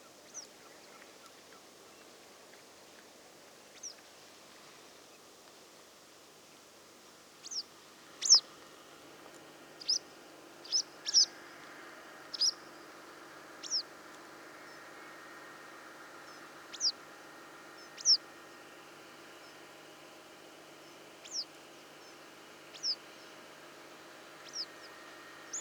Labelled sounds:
Western Yellow Wagtail (Motacilla flava)
- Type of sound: flight call
- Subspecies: flavissima
- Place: Île-de-Sein, Finistère, Bretagne, France
- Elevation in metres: 0
- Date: 2020-08-31 07:00